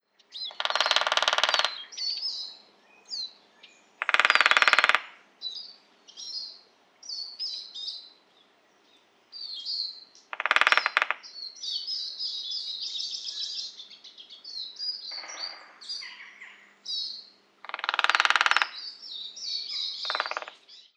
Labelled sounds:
Lesser Spotted Woodpecker (Dryobates minor)
- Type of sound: drumming
- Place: Baggböle, Umeå, Västerbottens län, Sweden
- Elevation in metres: 10
- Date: 2022-03-27 08:00